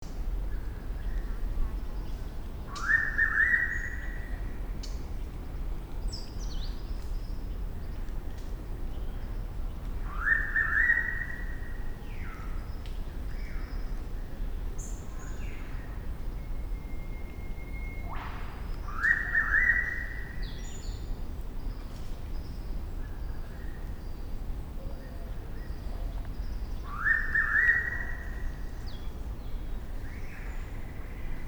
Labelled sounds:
Noisy Pitta (Pitta versicolor)
- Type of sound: song
- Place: Lamington National Park (near O'reilly), Queensland, Australia
- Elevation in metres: 900
- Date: 2011-10-22 14:00